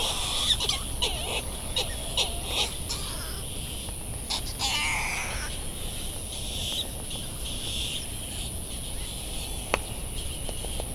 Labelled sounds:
Bonin Petrel (Pterodroma hypoleuca)